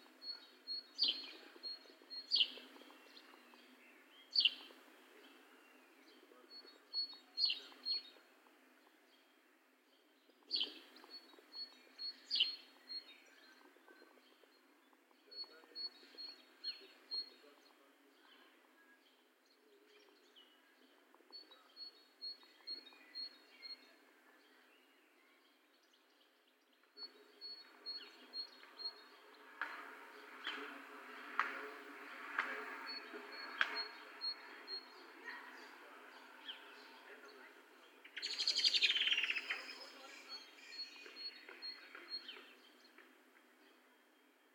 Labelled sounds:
House Sparrow (Passer domesticus)
- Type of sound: call